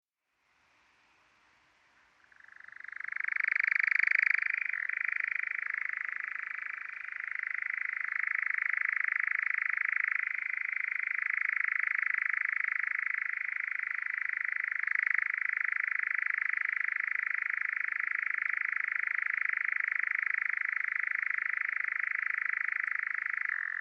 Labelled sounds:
European Nightjar (Caprimulgus europaeus)
- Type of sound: song
- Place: Kalmthoutse Heide, Antwerpen, Belgium
- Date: 2008-05-31 23:20